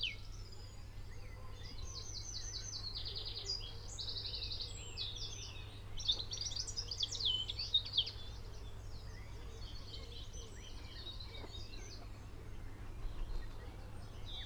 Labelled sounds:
European Robin (Erithacus rubecula)
- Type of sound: song